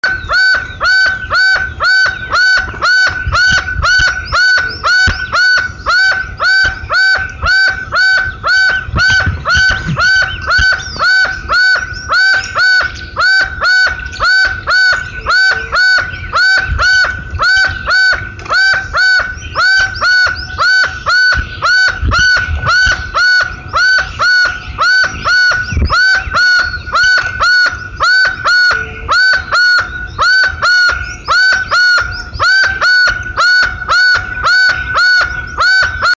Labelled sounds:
Laughing Falcon (Herpetotheres cachinnans)
- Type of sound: song
- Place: Quebrada Frejolillo - Piura, Peru
- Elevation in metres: 600
- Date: 2007-01-12 8:30
- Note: after 9759 and before 9762